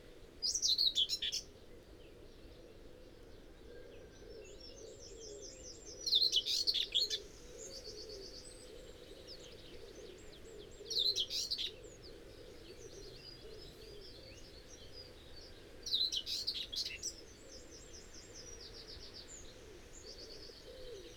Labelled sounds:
Common Whitethroat (Curruca communis)
- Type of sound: song